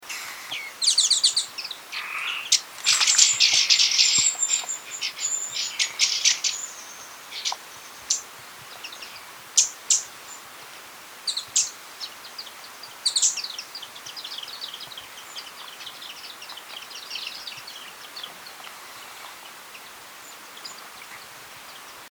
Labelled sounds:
Sri Lanka White-eye (Zosterops ceylonensis)
- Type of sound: call
- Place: Horton Plains NP, Sabaragamuwa Province, Sri Lanka
- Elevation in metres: 2100
- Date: 2014-12-17